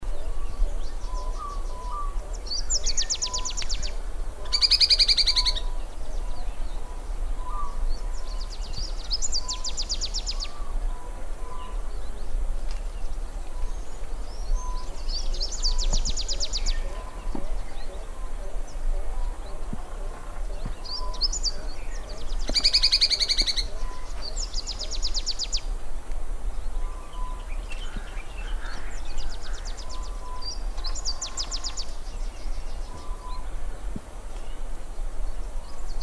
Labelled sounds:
Abyssinian Woodpecker (Dendropicos abyssinicus)
- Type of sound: drumming, song
- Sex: male
- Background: Cinnyris venustus (?)
- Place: Wondo Genet uplands, Ethiopia
- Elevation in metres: 2020
- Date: 2011-11-17 07:50
- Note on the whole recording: After many searches in quite a few places at long last, we found this bird. It was first at a distance uphill when we heard it calling, eventually after 45 min it came closer. Photos to be uploaded later. Calls at 0:5 s, 0:23 s and 0:47 s. Drumming less obvious (very soft) at 0:20 s, 0:31 s and 0:39 s